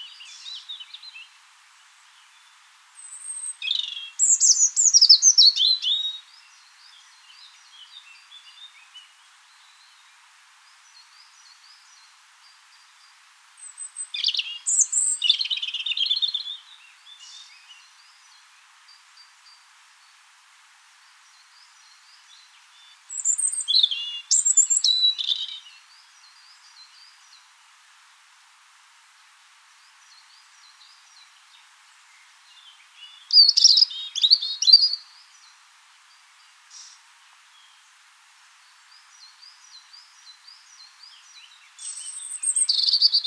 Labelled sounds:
European Robin (Erithacus rubecula)
- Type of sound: song